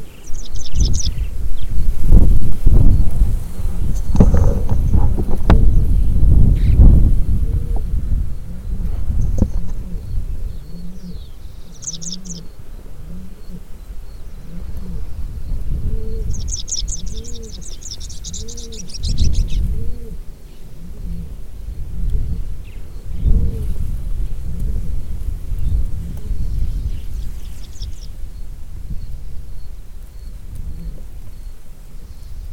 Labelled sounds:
Greater Yellow Finch (Sicalis auriventris)
- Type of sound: song